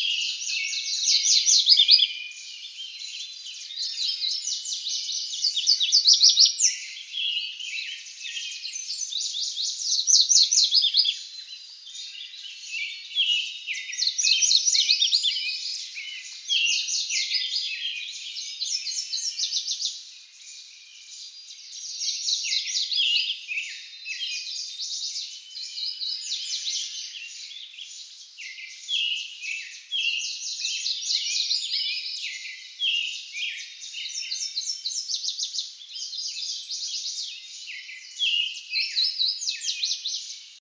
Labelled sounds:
American Yellow Warbler (Setophaga aestiva)
- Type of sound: song